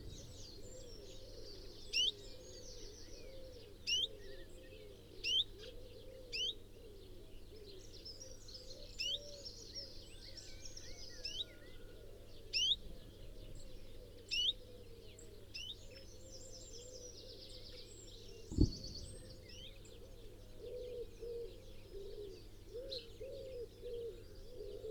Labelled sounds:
Common Chiffchaff (Phylloscopus collybita)
- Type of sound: call
- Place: Ryedale District (near Helperthorpe), North Yorkshire, England, United Kingdom
- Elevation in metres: 80
- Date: 2017-07-09 04:57